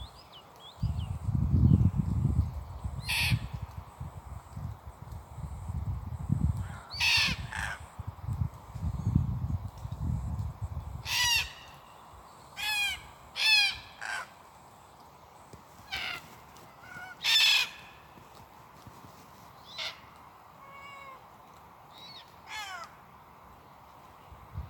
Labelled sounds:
Red-tailed Black Cockatoo (Calyptorhynchus banksii)
- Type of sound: call